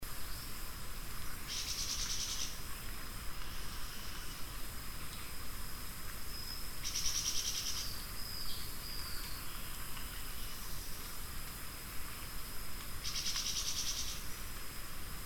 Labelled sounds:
Chestnut-bellied Euphonia (Euphonia pectoralis)
- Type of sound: song
- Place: Praia do Felix, Ubatuba, Sao Paulo, Brazil
- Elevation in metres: 2
- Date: 2004-02-17 07:00